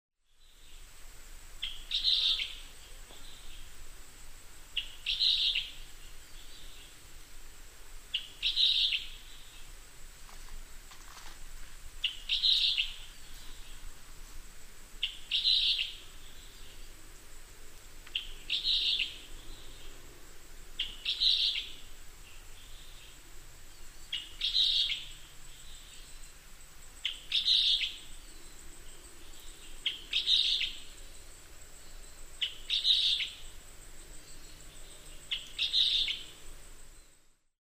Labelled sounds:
Malagasy Bulbul (Hypsipetes madagascariensis)
- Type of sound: song
- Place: Ankarafantsika NP, Mahajanga, Madagascar
- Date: 2012-10-10 17:30